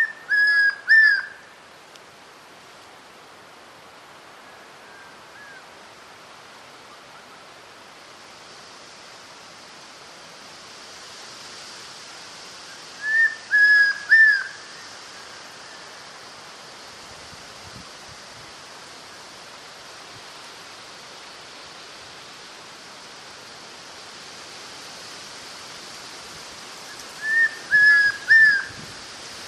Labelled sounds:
Chestnut-crowned Antpitta (Grallaria ruficapilla)
- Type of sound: song